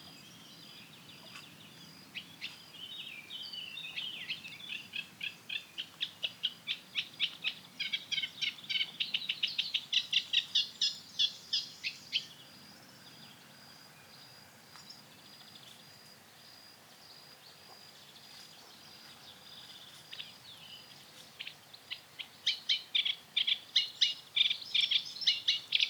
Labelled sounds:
Eurasian Reed Warbler (Acrocephalus scirpaceus)
- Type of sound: song